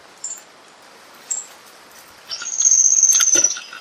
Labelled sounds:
Spotted Piculet (Picumnus pygmaeus)
- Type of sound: song
- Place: Araripe, Ceara, Brazil
- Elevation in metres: 800
- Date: 2019-01-06 9:19